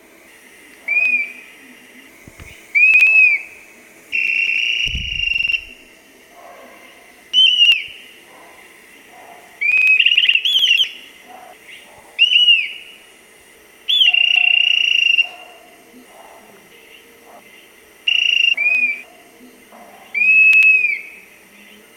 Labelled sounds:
Dusky-capped Flycatcher (Myiarchus tuberculifer)
- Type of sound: alarm call, call, song
- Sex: male
- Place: Agronomia UFGO - Rio Meia Ponte/Córrego Samambaia., Brazil
- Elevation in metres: 800
- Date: 2019-09-11 03:30
- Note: Casal de ave nas bordas da mata seca - Próximo ao bebedouro dos passaros - Alta Floresta Eventos -